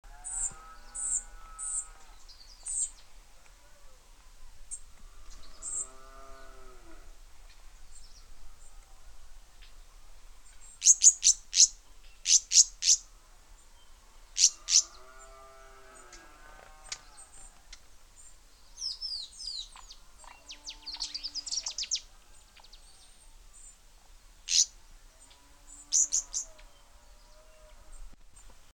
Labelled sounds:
White-eyed Slaty Flycatcher (Melaenornis fischeri)
- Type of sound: begging call, call
- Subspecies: toruensis
- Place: Burera, North, Rwanda
- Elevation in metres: 2000
- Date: 2013-11-09 13:53
- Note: Recording starts with six begging calls, then at 00:08 an adult comes in and gives its calls. ID of this bird not totally unchallenged. My visit to Rwanda was only brief, and getting used to the common birds is not that easy for these grey flycatchers. Moreover, the toruensis ssp lacks the white eye-ring that makes ID elsewhere really trivial. My ID is essentially based on the colouring of the bill: pale bluish grey, with a black tip